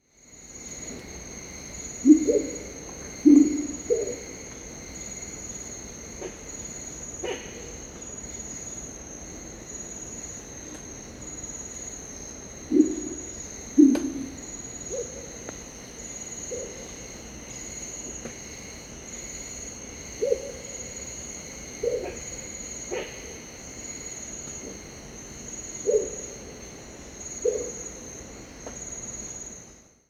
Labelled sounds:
Barking Imperial Pigeon (Ducula latrans)
- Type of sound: call, song
- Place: Pipeline track, Colo y Suva, Viti Levu, Fiji
- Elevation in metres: 200
- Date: 2017-04-02 08:00